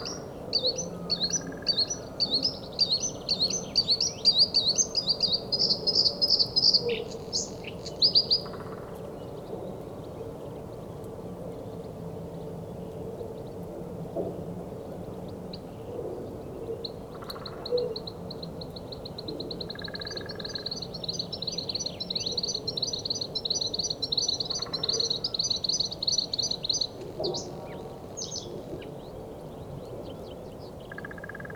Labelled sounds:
Bluethroat (Luscinia svecica)
- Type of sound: song